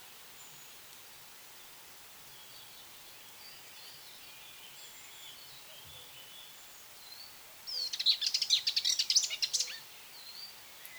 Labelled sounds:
Subalpine Warbler (Sylvia cantillans)
- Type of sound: song